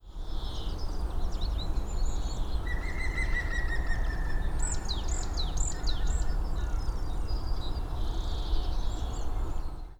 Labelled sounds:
European Green Woodpecker (Picus viridis)
- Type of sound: call
- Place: Buch, Panketal, Berlin, Germany
- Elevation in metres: 60
- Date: 2019-02-14 08:30